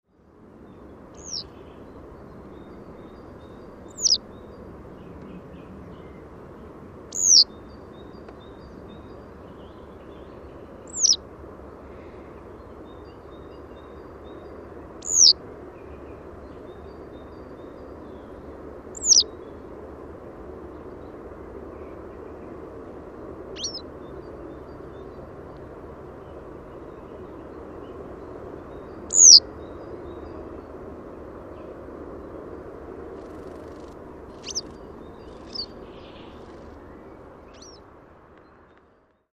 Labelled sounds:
Western Yellow Wagtail (Motacilla flava)
- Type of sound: flight call
- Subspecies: flava
- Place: Sandtorfer Bruch, Mannheim, Germany
- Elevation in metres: 97
- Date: 2011-04-21 13:00